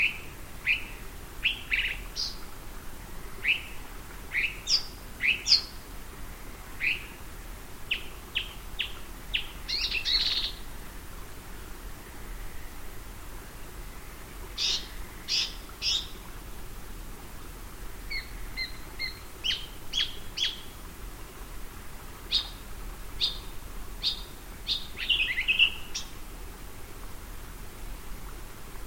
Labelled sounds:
Marsh Warbler (Acrocephalus palustris)
- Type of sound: song
- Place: Vřesová, Sokolov District, Karlovy Vary Region, Czech Republic
- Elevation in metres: 480
- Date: 2016-06-20 02:00
- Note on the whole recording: This is either a Blyth's reed warbler (Acrocephalus dumetorum), or a Marsh warbler (Acrocephalus palustris), or a hybrid. Note that there is only one confirmed case of Blyth's in the Czech republic. Attempts to catch the bird have failed and the bird seems to be gone now. Comments on the song are very welcome. (Typical for Blyth's? Intermediate between both species? Or just somewhat unusual Marsh warbler?) Update: thanks to reactions on the forum, I now feel confident this is a sleepy Marsh warbler. The "sleepy" slow speed of the song is reminiscent of Blyth's but the sounds themselves point to Marsh warbler and in other recordings of the same individual (in particular, XC326311) it sounds more like a normal Marsh warbler